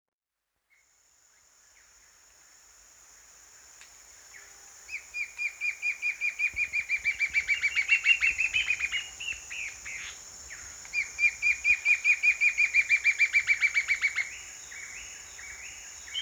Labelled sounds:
Black-tailed Antbird (Myrmoborus melanurus)
- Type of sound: song
- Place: Madre Selva, Loreto, Peru
- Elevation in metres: 100